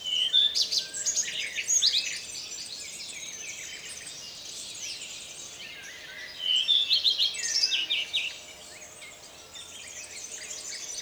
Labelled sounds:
Common Redstart (Phoenicurus phoenicurus)
- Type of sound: song